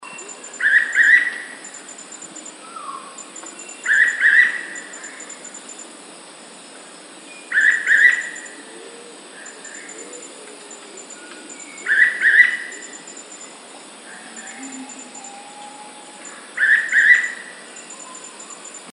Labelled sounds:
Hooded Pitta (Pitta sordida)
- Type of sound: song
- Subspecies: novaeguineae
- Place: Elevala River, Western Province, Papua New Guinea
- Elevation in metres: 30
- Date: 2007-06-15 16:50